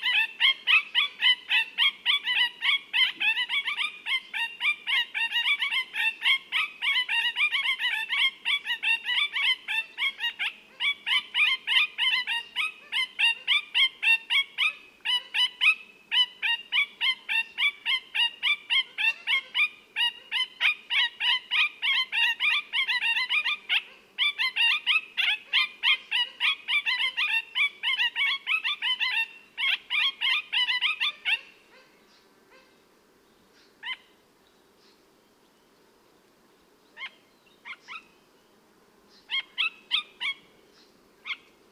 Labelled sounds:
Horned Parakeet (Eunymphicus cornutus)
- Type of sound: call